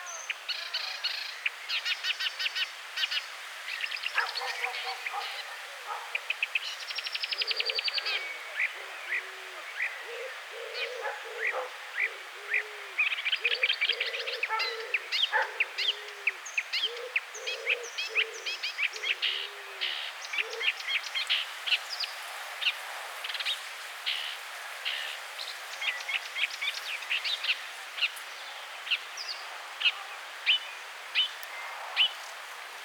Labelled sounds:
Marsh Warbler (Acrocephalus palustris)
- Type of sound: song